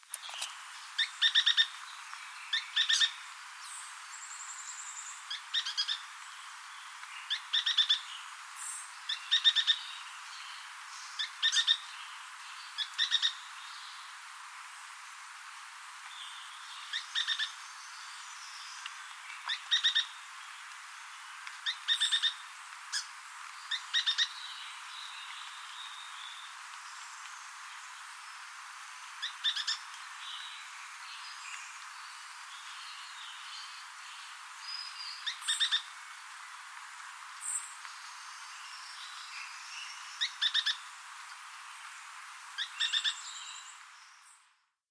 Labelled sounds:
Spix's Spinetail (Synallaxis spixi)
- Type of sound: song
- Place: Itatiaia National Park. Agulhas Negras road, Brazil
- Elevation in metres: 2000
- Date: 2015-12-16 16:30